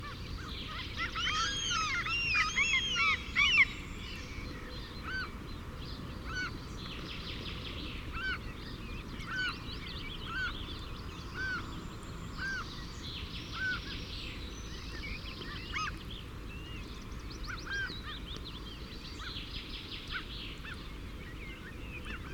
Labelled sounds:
Common Gull (Larus canus)
- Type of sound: call, flight call
- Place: Argyll and Bute, Scotland, United Kingdom
- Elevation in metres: 0
- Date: 2009-04-29
- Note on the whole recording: Mew gull soundscape ... not filtered ... fixed parabolic ... background noise ... recorded early morning ... edited from longer recording